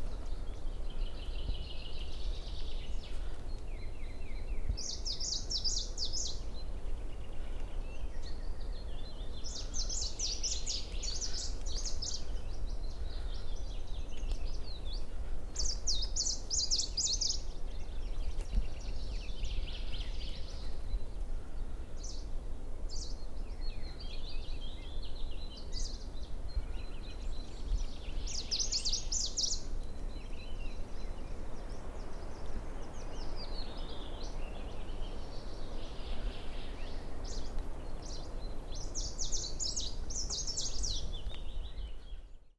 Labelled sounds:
Green Warbler (Phylloscopus nitidus)